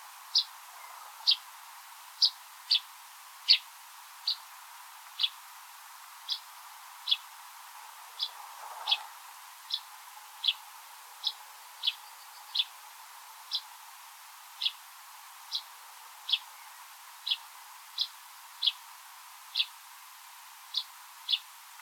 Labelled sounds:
Eurasian Tree Sparrow (Passer montanus)